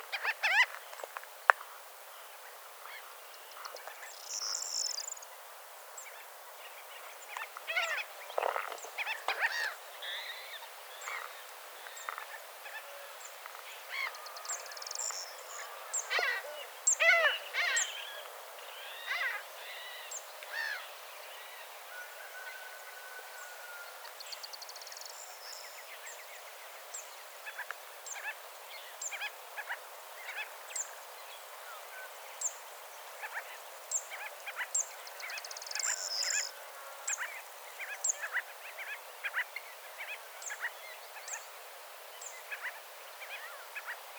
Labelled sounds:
Gull-billed Tern (Gelochelidon nilotica)
- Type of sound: flight call
- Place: Arrondissement de Montpellier (near Lansargues), Hérault, Occitanie, France
- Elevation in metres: 0
- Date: 2023-05-27 11:30